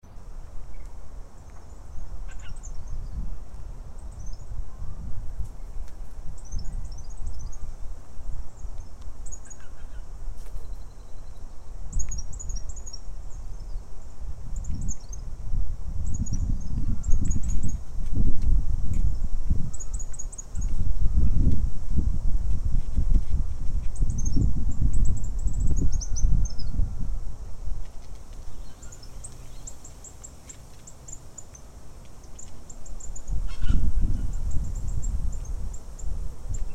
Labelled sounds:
Yellow-rumped Thornbill (Acanthiza chrysorrhoa)
- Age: adult
- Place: Herdsman Lake, City of Stirling, Western Australia, Australia
- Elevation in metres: 10
- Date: 2021-04-09 16:00
- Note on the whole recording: Call amplified in Adobe Audition. Otherwise not modified. A number of birds, perhaps four, in a tree relatively close to recordist (within 4 metres). Weather warm and sunny, minimal cloud cover (<10%)